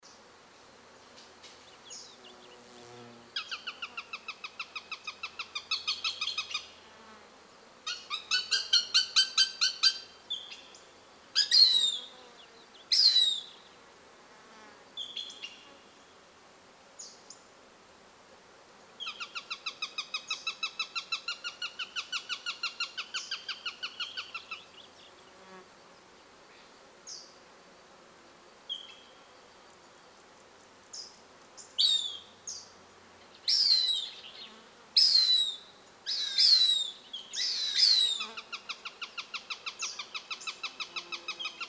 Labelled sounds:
Cooper's Hawk (Accipiter cooperii)
- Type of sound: begging call
- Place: Sunflower, Beeline Highway, Maricopa County, Arizona, United States
- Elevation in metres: 1100
- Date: 2014-07-04 06:40